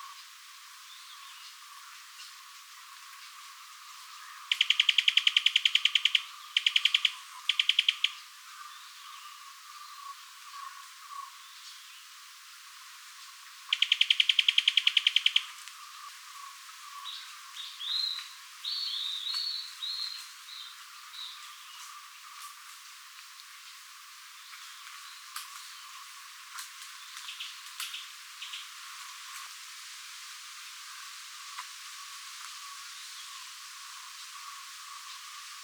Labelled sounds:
Cuban Tody (Todus multicolor)
- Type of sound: call